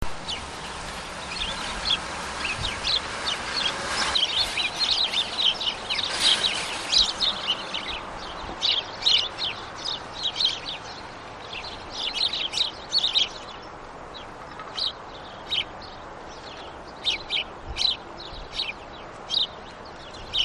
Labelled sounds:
House Sparrow (Passer domesticus)
- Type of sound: call
- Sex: female, male
- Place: Québec, Québec, Canada
- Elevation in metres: 70
- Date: 2019-01-14 10:30
- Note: Groupe de quelques dizaines d'oiseaux en face de l'épicerie